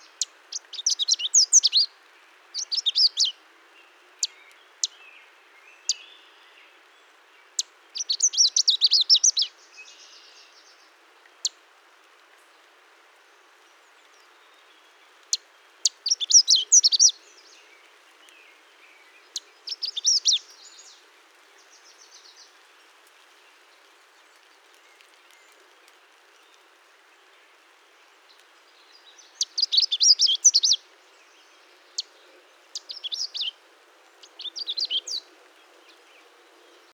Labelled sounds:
Canada Warbler (Cardellina canadensis)